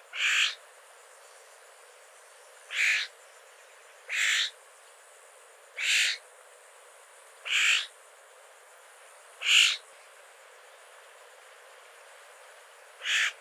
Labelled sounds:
Florida Scrub Jay (Aphelocoma coerulescens)
- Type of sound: call